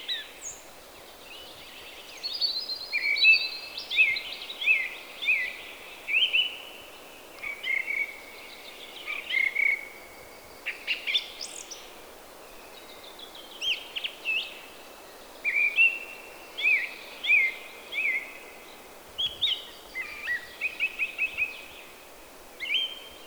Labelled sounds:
Song Thrush (Turdus philomelos)
- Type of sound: song